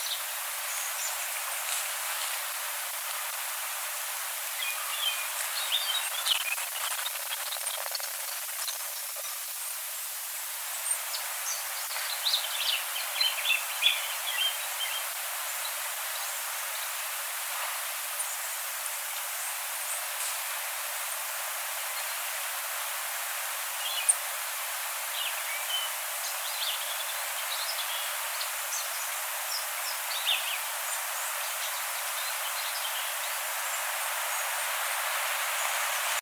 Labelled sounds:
Andean Slaty Thrush (Turdus nigriceps)
- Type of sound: song
- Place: 'Siberia' NE of Empalme, Santa Cruz dept., Bolivia
- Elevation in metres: 2600
- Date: 2001-09-09 10:30
- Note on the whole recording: Natural whisper song from a male 2-4m up in temperate cloudforest. Strong wind